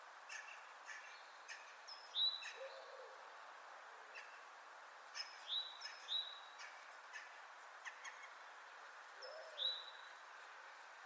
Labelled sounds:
Great Tit (Parus major)
- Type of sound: call